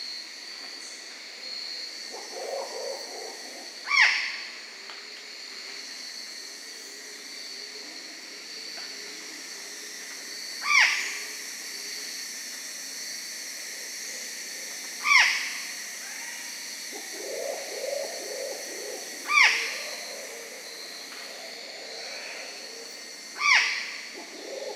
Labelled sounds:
Blue-backed Parrot (Tanygnathus sumatranus)
- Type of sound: call